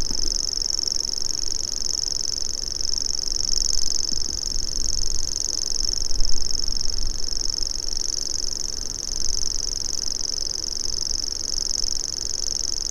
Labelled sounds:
Common Grasshopper Warbler (Locustella naevia)
- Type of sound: song